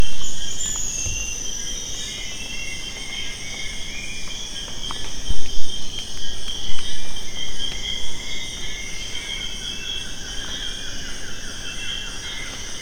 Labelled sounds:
Golden-crowned Spadebill (Platyrinchus coronatus)
- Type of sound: song
- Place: Manu Wildlife Centre, Madre de Dios, Peru
- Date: 2006-08-06 06:00
- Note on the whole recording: track T918. Habitat: Terra Firme. Weather: Clear, humid. Id-ed by: Voice. Sex of main vocalizer: ?. Number vocalizing: 1